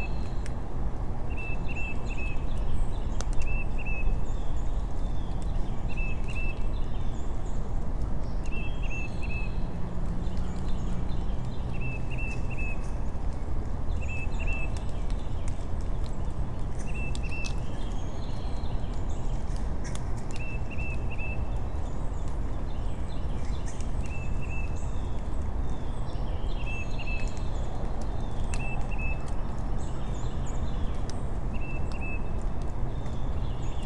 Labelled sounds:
Tufted Titmouse (Baeolophus bicolor)
- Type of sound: song